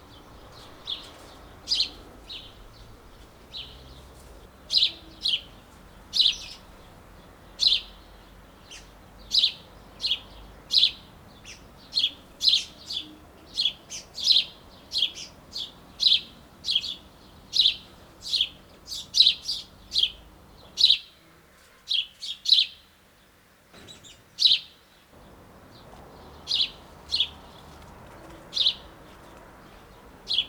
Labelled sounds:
House Sparrow (Passer domesticus)